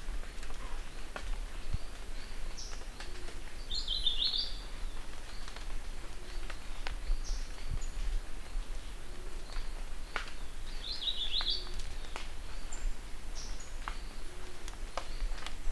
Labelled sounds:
Brown-capped Vireo (Vireo leucophrys)
- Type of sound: song